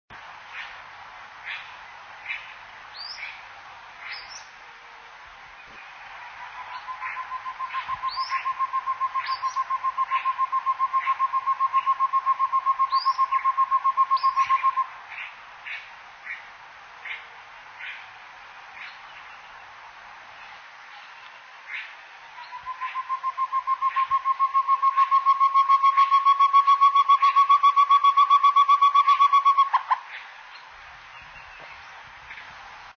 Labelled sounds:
Short-tailed Antthrush (Chamaeza campanisona)
- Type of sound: song
- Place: PP Salto Encantado, Misiones, Argentina
- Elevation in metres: 190
- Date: 2005-05-26 10:00
- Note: Songs of one bird, partially hidden in undergrowth of ferns and bamboo